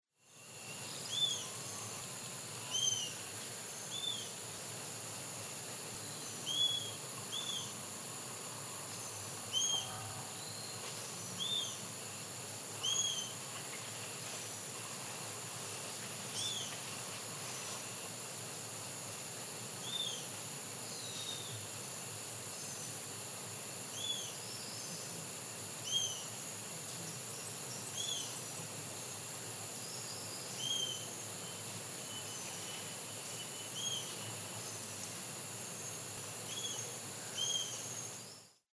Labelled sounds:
Yellow-bellied Tyrannulet (Ornithion semiflavum)
- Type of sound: song
- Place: Tikal, Peten, Guatemala
- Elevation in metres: 330
- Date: 2008-09-25 11:15